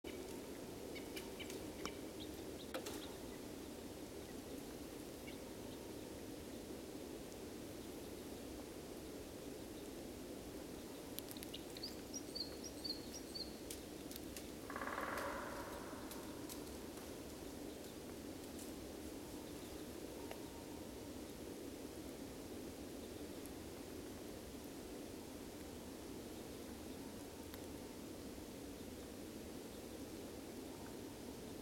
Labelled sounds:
Red Crossbill (Loxia curvirostra)
- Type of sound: call
- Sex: male
- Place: Haaslava Parish, Tartumaa, Estonia
- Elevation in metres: 70
- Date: 2015-02-05 14:00
- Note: At least 3 males feeding on spruce cones